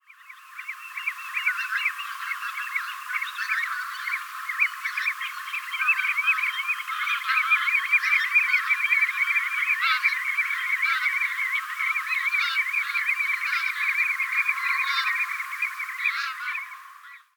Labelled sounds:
Common Ringed Plover (Charadrius hiaticula)
- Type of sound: song
- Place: Levanger, Levanger, Nord-Trøndelag, Norway
- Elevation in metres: 20
- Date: 2015-04-20 18:30